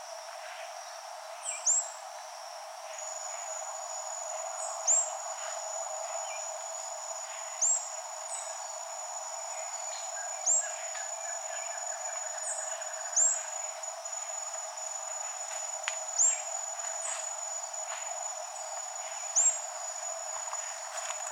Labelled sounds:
Short-billed Honeycreeper (Cyanerpes nitidus)
- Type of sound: call